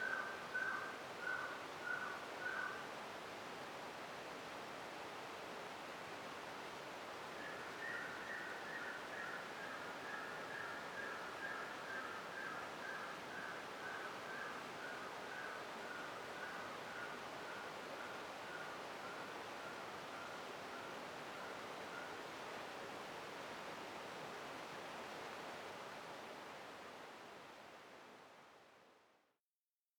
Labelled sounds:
Dark-backed Wood Quail (Odontophorus melanonotus)
- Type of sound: song